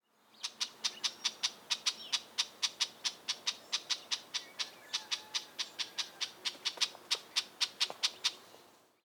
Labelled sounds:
Red-backed Shrike (Lanius collurio)
- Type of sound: alarm call
- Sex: male
- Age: adult
- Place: Gmina Narewka (near Siemianówka), Powiat hajnowski, Podlaskie, Poland
- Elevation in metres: 150
- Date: 2021-07-24 06:55